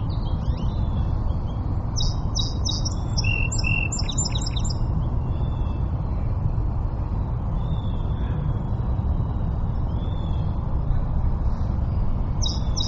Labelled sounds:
Song Sparrow (Melospiza melodia)
- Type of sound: song